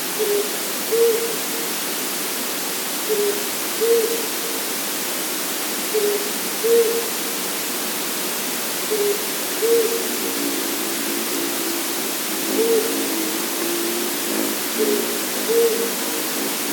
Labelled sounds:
Flammulated Owl (Psiloscops flammeolus)
- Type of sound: call